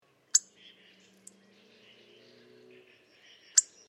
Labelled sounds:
Hawfinch (Coccothraustes coccothraustes)
- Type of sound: call
- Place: Bialowieza, Poland
- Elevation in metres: 160
- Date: 2012-04-27